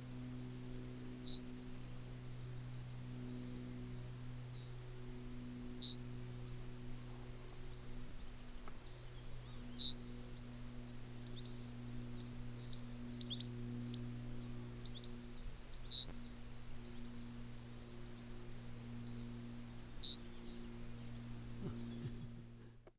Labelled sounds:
Yellowhammer (Emberiza citrinella)
- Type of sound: call